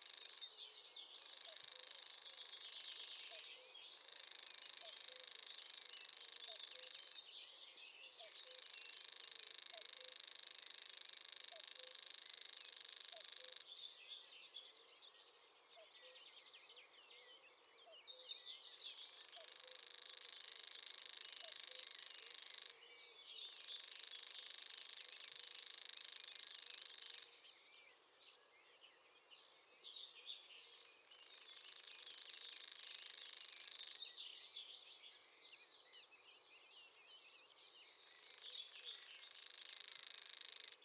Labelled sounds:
Common Grasshopper Warbler (Locustella naevia)